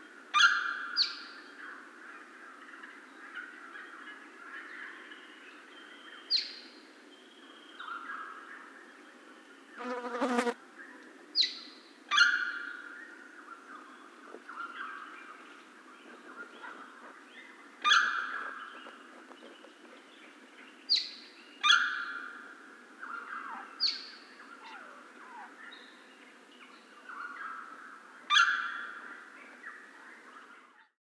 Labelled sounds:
Noisy Friarbird (Philemon corniculatus)
- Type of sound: call